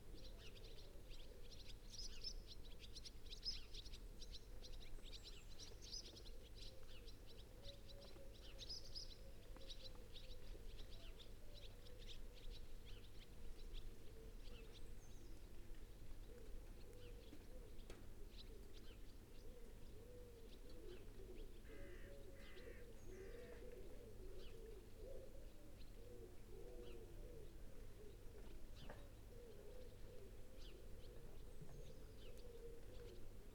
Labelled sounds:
Barn Swallow (Hirundo rustica)